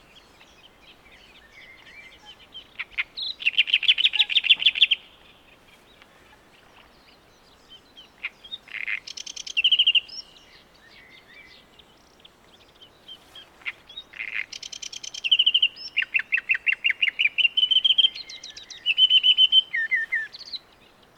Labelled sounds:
Great Reed Warbler (Acrocephalus arundinaceus)
- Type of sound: song